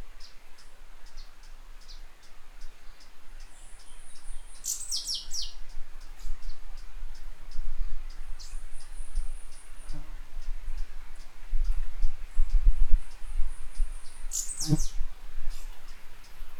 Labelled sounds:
Black-faced Grosbeak (Caryothraustes poliogaster)
- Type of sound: song